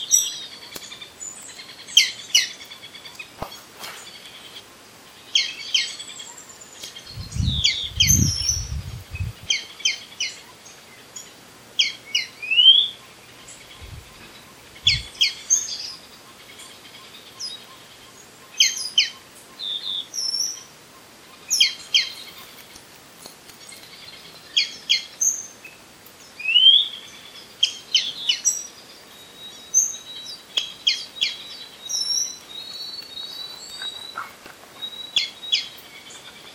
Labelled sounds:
Pearly-vented Tody-Tyrant (Hemitriccus margaritaceiventer)
- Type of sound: alarm call